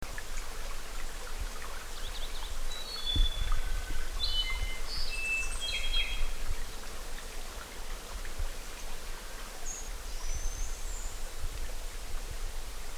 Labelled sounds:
Slate-colored Solitaire (Myadestes unicolor)
- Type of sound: Song
- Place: Biotopo del Quetzal, Verapaz, Guatemala
- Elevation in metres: 1800
- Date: 1991-04-15 09:30